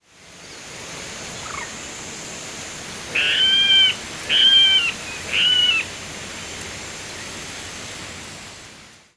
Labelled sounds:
Water Rail (Rallus aquaticus)
- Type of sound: call
- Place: Marjal dels Moros (Sagunt), Valencia, Comunidad Valenciana, Spain
- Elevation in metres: 0
- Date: 2020-07-07 08:44
- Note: Grabado en un carrizal denso sobre lámina de agua